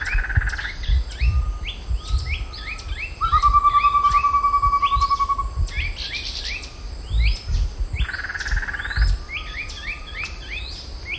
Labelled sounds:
Amazonian Pygmy Owl (Glaucidium hardyi)
- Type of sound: song